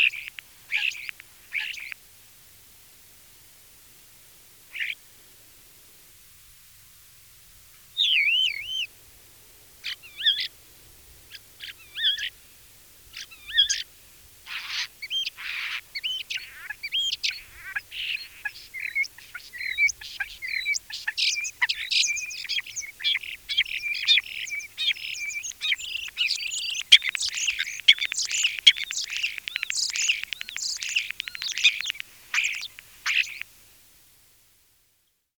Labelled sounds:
Common Starling (Sturnus vulgaris)
- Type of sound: song